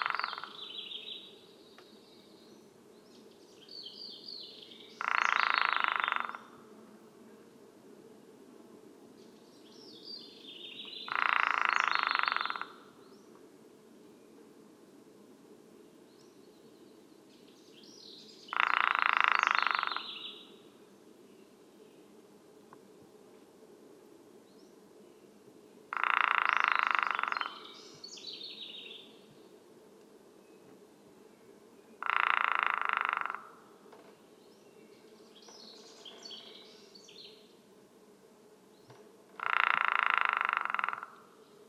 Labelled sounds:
Hairy Woodpecker (Leuconotopicus villosus)
- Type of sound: drumming